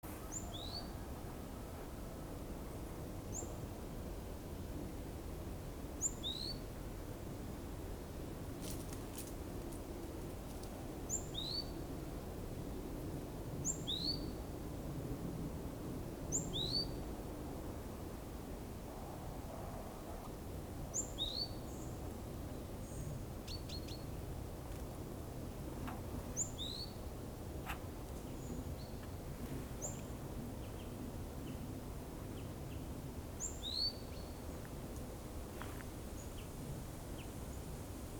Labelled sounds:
Great Tit (Parus major)
- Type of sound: call
- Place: Zvenigovsky District, Mari El Republic, Russian Federation
- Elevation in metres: 90
- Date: 2013-09-21 08:30